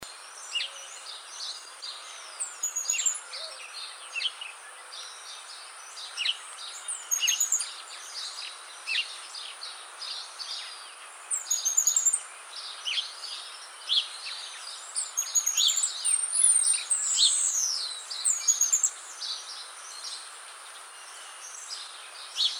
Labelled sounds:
Bronzed Cowbird (Molothrus aeneus)
- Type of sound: call, song
- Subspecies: aeneus
- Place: Baton Rouge, East B. R. Parish, LA, United States
- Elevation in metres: 10
- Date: 2009-02-14 13:40
- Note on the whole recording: A single male with flock of M. ater in suburban neighborhood. The clear, slightly descending 'tew' notes are the bird's call notes